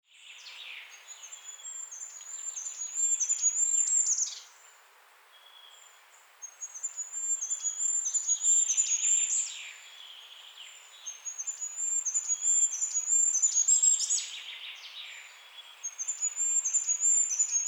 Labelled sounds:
Goldcrest (Regulus regulus)
- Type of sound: song
- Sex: male
- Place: Gmina Lipowiec Kościelny (near Lipowiec Kościelny), Mława County, Masovian Voivodeship, Poland
- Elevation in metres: 190
- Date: 2014-06-20 08:00